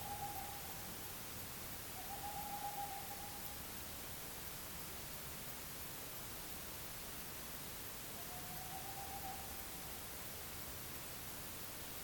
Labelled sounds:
Boreal Owl (Aegolius funereus)
- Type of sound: song